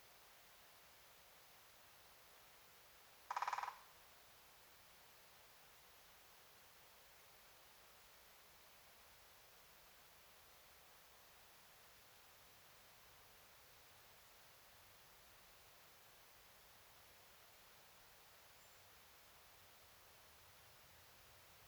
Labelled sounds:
Great Spotted Woodpecker (Dendrocopos major)